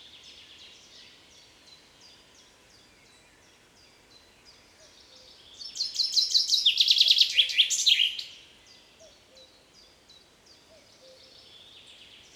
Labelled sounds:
Common Chaffinch (Fringilla coelebs)
- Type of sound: song